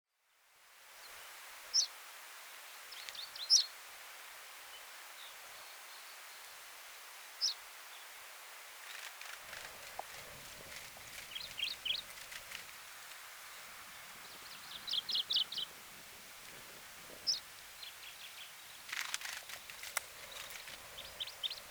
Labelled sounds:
Pallas's Reed Bunting (Emberiza pallasi)
- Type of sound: call
- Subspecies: polaris
- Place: Rachmanovskiy lake, Altai, Kazakhstan
- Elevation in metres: 2100
- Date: 2013-07-03 07:00
- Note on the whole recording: Call and wingbeats of female around nest